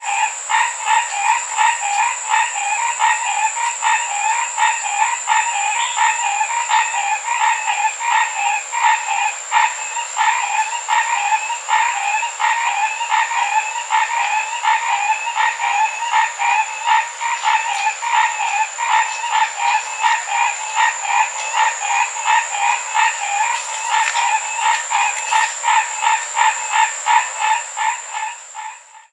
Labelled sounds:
Ingerophrynus quadriporcatus
- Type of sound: advertisement call
- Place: Nee Soon Swamp, Singapore
- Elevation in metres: 30
- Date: 2020-06-27 11:00